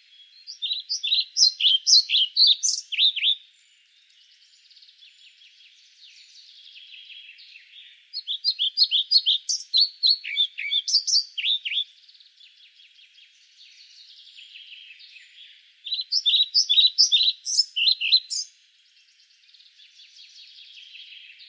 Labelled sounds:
European Pied Flycatcher (Ficedula hypoleuca)
- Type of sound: song